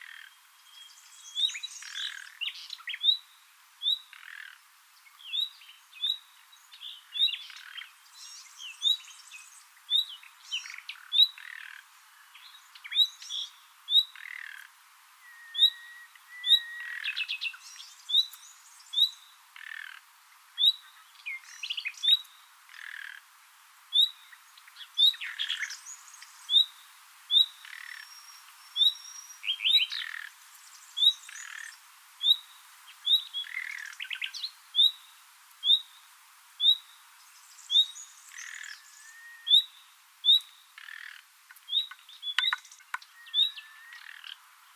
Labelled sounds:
Common Nightingale (Luscinia megarhynchos)
- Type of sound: alarm call